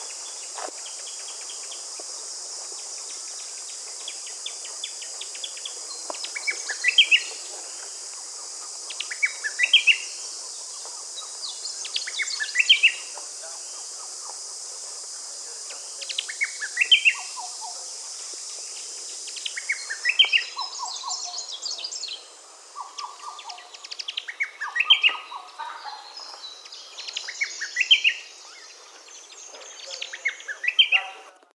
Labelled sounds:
Archbold's Newtonia (Newtonia archboldi)
- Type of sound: song